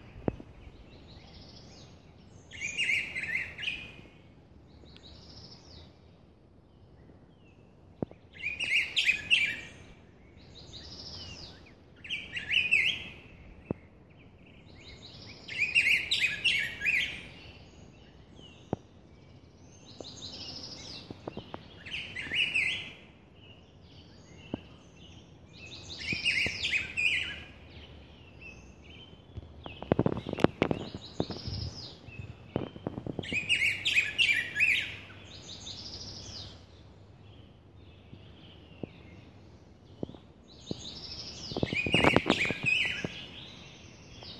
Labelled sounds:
Yellow Grosbeak (Pheucticus chrysopeplus)
- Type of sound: song